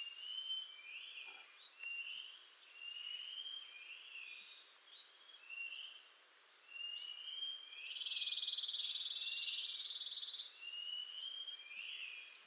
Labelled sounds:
Chipping Sparrow (Spizella passerina)
- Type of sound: song